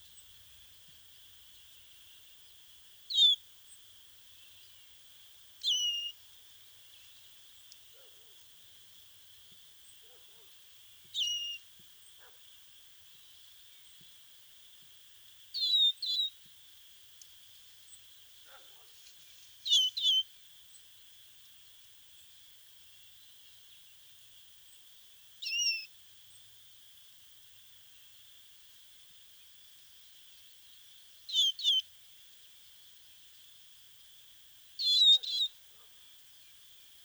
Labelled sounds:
Lesser Goldfinch (Spinus psaltria)
- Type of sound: call